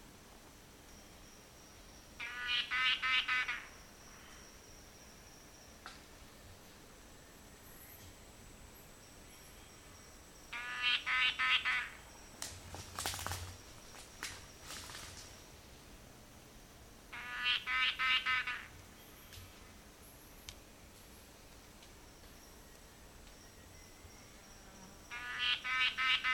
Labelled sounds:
Saffron-crested Tyrant-Manakin (Neopelma chrysocephalum)